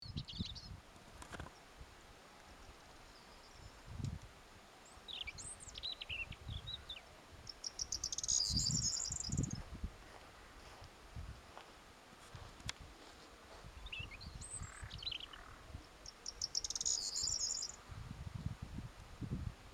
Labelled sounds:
Corn Bunting (Emberiza calandra)
- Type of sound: song
- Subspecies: calandra
- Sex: male
- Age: adult
- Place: Toky, Pidvolochys'kyi district, Ternopil's'ka oblast, Ukraine
- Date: 2020-04-19 10:46